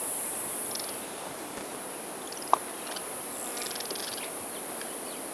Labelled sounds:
Sooty Swift (Cypseloides fumigatus)
- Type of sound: flight call
- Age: adult
- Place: Ponte de madeira Bianco 5º (MB), São José dos Ausentes, Rio Grande do Sul, Brazil
- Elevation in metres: 1100
- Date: 2023-12-17 08:00